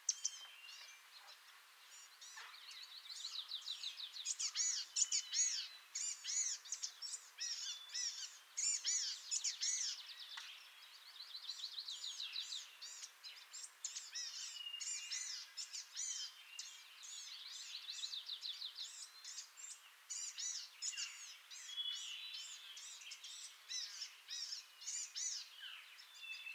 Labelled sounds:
Blue-grey Gnatcatcher (Polioptila caerulea)